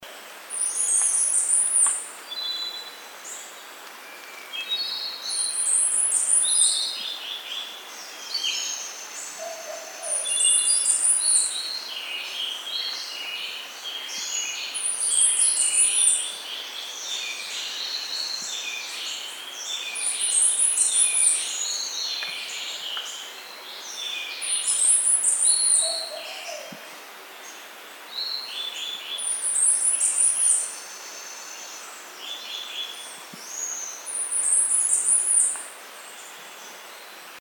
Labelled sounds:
Chestnut-capped Brushfinch (Arremon brunneinucha)
- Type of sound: song
- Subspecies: frontalis
- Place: Tandayapa Bird Lodge, Tandayapa Valley, Pichincha, Ecuador
- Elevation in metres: 1780
- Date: 2000-11-17 06:30